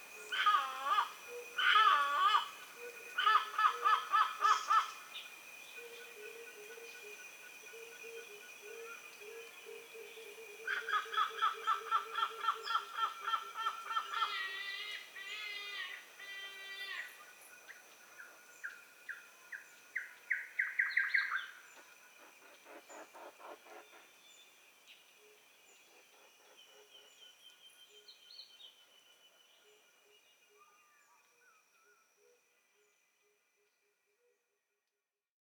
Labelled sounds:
Yellow-casqued Hornbill (Ceratogymna elata)